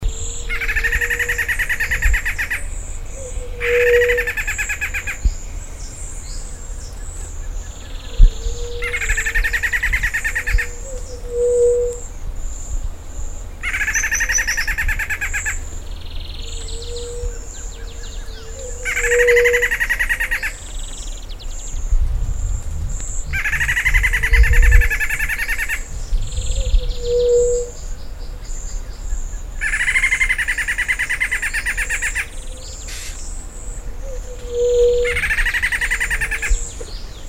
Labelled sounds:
Black-crested Antshrike (Sakesphorus canadensis)
- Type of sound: call
- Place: Albania (Guajira), Colombia
- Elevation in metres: 400
- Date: 2005-06-15 08:00